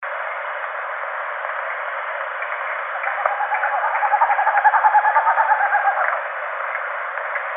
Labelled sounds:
'Santa Marta' Screech-Owl (Megascops sp)
- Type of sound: call
- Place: RNA El Dorado, Sierra de Santa Marta, Magdalena, Colombia
- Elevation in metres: 2000
- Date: 2007-08-25 21:00